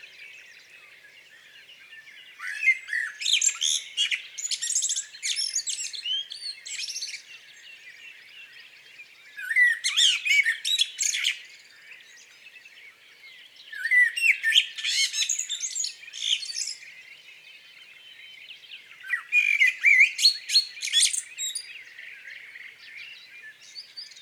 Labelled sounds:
Common Blackbird (Turdus merula)
- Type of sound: song